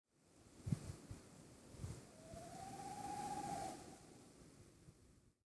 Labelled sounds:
Tawny Owl (Strix aluco)
- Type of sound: xylophone
- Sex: male
- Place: Gothenburg, Göteborg, Västra Götalands län, Sweden
- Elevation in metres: 50
- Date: 2015-02-11 19:30